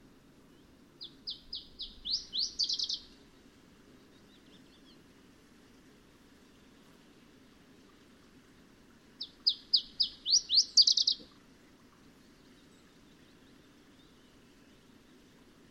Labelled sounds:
Iberian Chiffchaff (Phylloscopus ibericus)
- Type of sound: song
- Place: Fulufjällsgården (near Mörkret), Älvdalen Municipality, Dalarnas län, Sweden
- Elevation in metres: 550
- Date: 2019-06-28 14:30